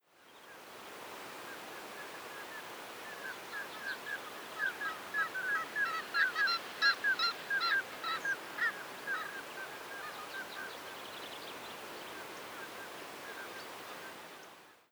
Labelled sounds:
Common Scoter (Melanitta nigra)
- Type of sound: flight call
- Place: Kalana, Hiiumaa vald, Hiiu maakond, Estonia
- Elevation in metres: 0
- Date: 2022-05-06 07:00